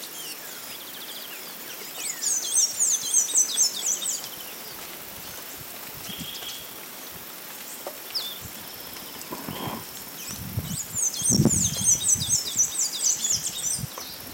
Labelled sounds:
Blue-grey Tanager (Thraupis episcopus)
- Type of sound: song